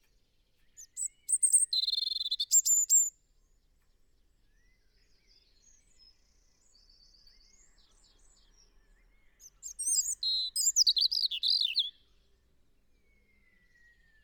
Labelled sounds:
European Robin (Erithacus rubecula)
- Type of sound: song